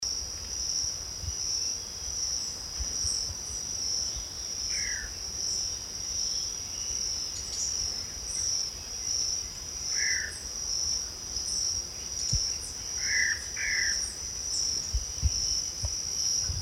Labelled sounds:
Pale-breasted Thrush (Turdus leucomelas)
- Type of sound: call
- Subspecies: albiventer
- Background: Saltator maximus (call)
- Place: Magdalena: San Lorenzo ridge, Sierra Nevada de Santa Marta, Colombia
- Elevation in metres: 1200
- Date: 2007-02-23 17:40
- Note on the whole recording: Edge of clearing in humid forest with coffee. Krabbe (2008) cut 3. Tape reference: A 78-80, 83-87